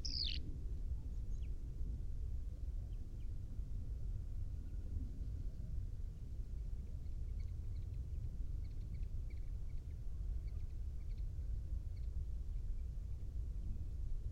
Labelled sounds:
Corn Bunting (Emberiza calandra)
- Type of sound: call